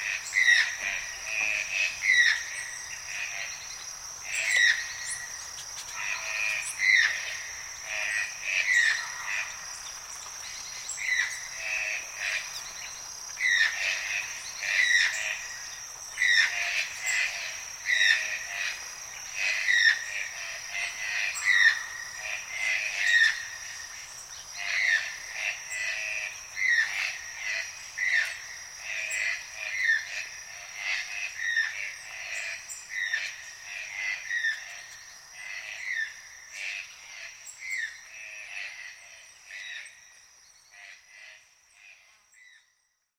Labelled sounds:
Channel-billed Toucan (Ramphastos vitellinus)
- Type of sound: song